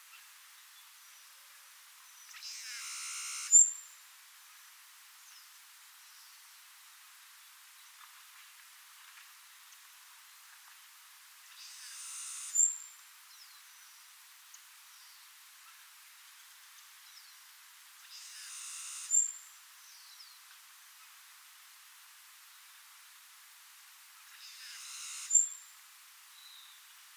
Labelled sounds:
Antillean Siskin (Spinus dominicensis)
- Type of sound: song
- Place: El Aceitellar, Pedernales, Dominican Republic
- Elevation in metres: 950
- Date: 2016-03-18 17:30